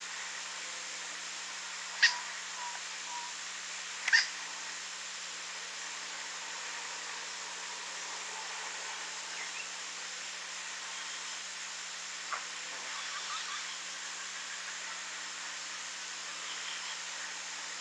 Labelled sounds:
Little Cuckoo (Coccycua minuta)
- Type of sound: song
- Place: Finca La Bretaña, Vereda Guaracuara, San Luis de Palenque, Casanare, Colombia
- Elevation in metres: 190
- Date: 2012-07-09 12:00
- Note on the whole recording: Bosque galeria.Reference:OHMJPLBA449